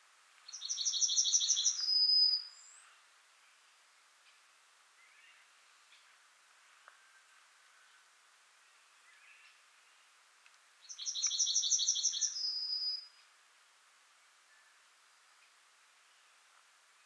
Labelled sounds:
Yellowhammer (Emberiza citrinella)
- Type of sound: song
- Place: Kampinos NP, mazowieckie, Poland
- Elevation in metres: 70
- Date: 2020-07-14 06:20